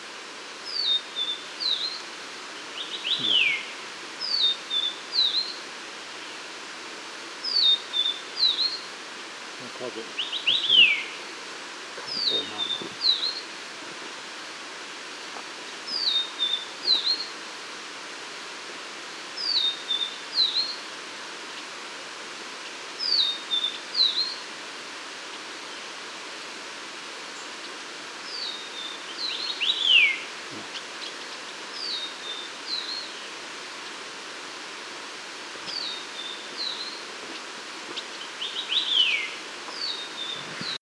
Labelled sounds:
Taiwan Vivid Niltava (Niltava vivida)
- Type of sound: song
- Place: Zhongzhiguan Trail, Taiwan
- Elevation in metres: 2300
- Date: 2020-06-16 14:00